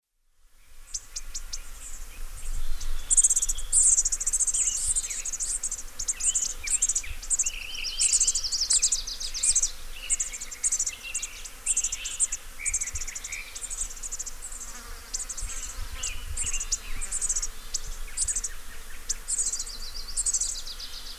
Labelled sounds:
American Bushtit (Psaltriparus minimus)
- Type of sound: call
- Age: adult, juvenile
- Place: Montosa Canyon, Santa Rita Mtns, Santa Cruz County, Arizona, United States
- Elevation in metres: 1300
- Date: 2020-05-09 08:18
- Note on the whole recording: Calls from a family group, including juveniles being fed by the parents